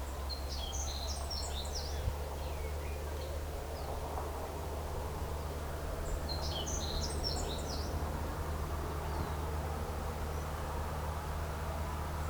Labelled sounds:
Black-faced Bunting (Emberiza spodocephala)
- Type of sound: song